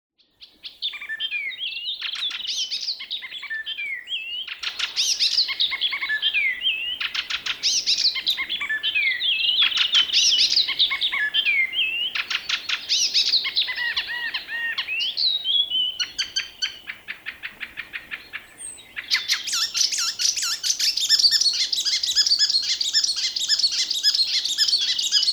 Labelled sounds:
Icterine Warbler (Hippolais icterina)
- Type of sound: song
- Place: Høsbjør, Ringsaker, County of Hedmark, Norway
- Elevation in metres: 150
- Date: 2017-05-31 11:30